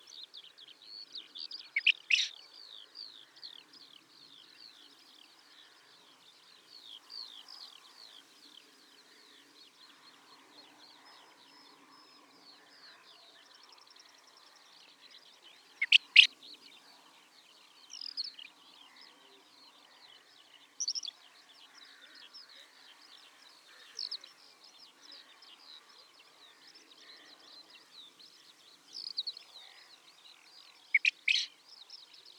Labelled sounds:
Japanese Quail (Coturnix japonica)
- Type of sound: song
- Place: Kabansky District, Buryatiya Republits, Russian Federation
- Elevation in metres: 460
- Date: 2019-06-22 05:00